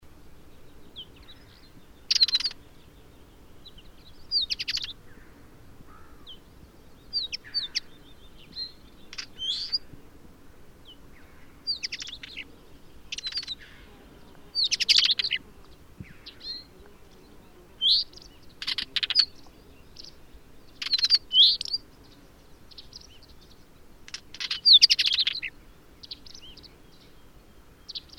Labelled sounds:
Northern Wheatear (Oenanthe oenanthe)
- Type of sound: song
- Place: Coll de Pal, Bagà, Catalunya, Spain
- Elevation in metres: 1900
- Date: 2019-05-01 10:30
- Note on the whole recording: Same individual as XC472214